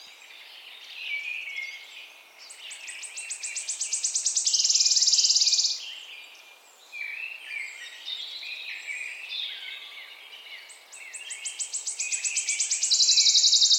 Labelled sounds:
Wood Warbler (Phylloscopus sibilatrix)
- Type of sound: song
- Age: adult
- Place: Merishausen, Schaffhausen, Schaffhausen, Switzerland
- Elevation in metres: 700
- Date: 2020-04-23 06:00